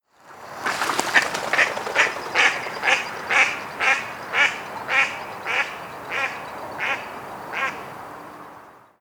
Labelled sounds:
Mallard (Anas platyrhynchos)
- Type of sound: flight call
- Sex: female
- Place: Moissan (near Albi), Tarn, Occitanie, France
- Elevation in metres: 180
- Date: 2020-01-27 13:00
- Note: 2 birds flushed. Calls emitted by the female. High-pass filtered (250Hz, 6dB)